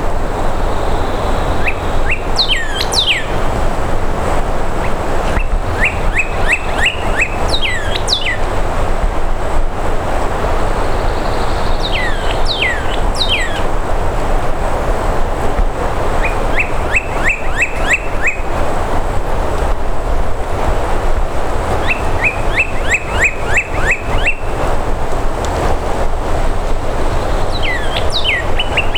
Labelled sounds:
Northern Cardinal (Cardinalis cardinalis)